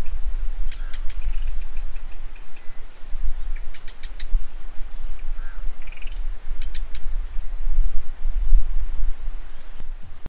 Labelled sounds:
Antioquia Wren (Thryophilus sernai)
- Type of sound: call